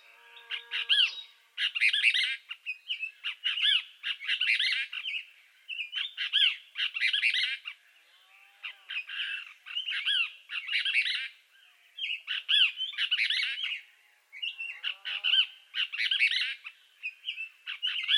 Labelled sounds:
Cassin's Kingbird (Tyrannus vociferans)
- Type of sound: dawn song